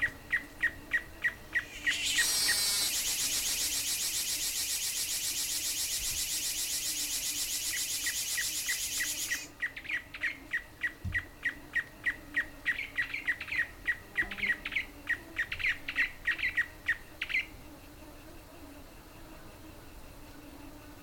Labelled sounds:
Southern White-fringed Antwren (Formicivora grisea)